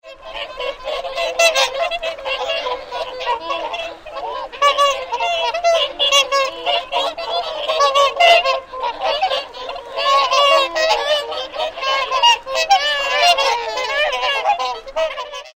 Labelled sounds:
Whooper Swan (Cygnus cygnus)
- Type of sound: call
- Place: Caerlaverock WWT, Dumfriesshire, Scotland, United Kingdom
- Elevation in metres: 7
- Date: 2009-11-28 23:30
- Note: Social calls at night from the roosting flock on Folly Pond